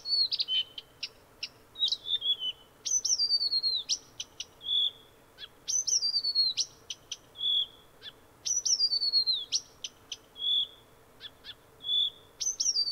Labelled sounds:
Blyth's Reed Warbler (Acrocephalus dumetorum)